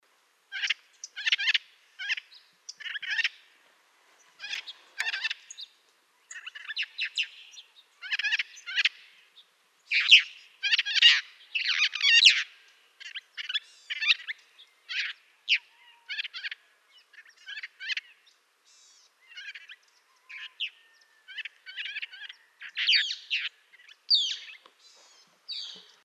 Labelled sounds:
White-fronted Amazon (Amazona albifrons)
- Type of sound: call
- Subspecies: saltuensis
- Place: Las Cabras, Álamos, Sonora, Mexico
- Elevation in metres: 300
- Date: 2014-12-18 08:27
- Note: calling in flight